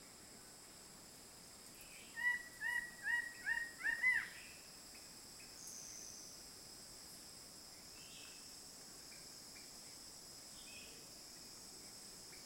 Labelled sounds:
Mouse-colored Antshrike (Thamnophilus murinus)
- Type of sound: song
- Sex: male
- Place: 9km E of RNR Tresor, Roura, Cayenne, French Guiana
- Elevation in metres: 320
- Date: 2012-09-07 13:56
- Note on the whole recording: Distance to mic. 8m. In thick vine tangles in understorey of very tall (50m+) forest